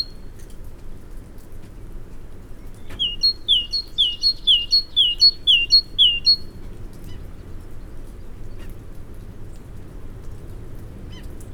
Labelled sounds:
Great Tit (Parus major)
- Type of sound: song